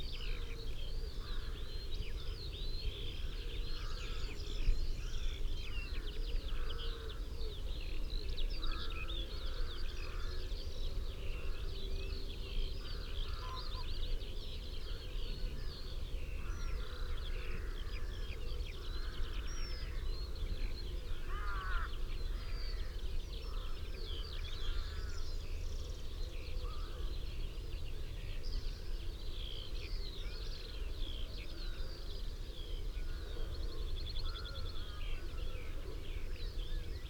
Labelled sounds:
Common Quail (Coturnix coturnix)
- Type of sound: song